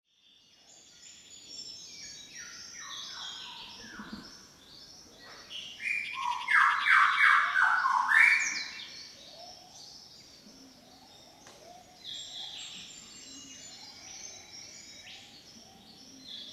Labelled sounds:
Albert's Lyrebird (Menura alberti)
- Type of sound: song
- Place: Upper Horseshoe Creek, Kyogle Council, New South Wales, Australia
- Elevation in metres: 1000
- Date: 2019-12-15 06:00